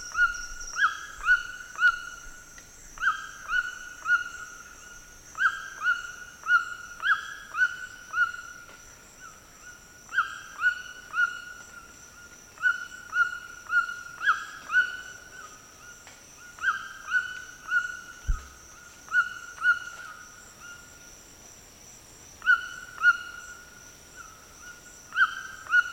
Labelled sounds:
White-throated Toucan (Ramphastos tucanus)
- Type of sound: song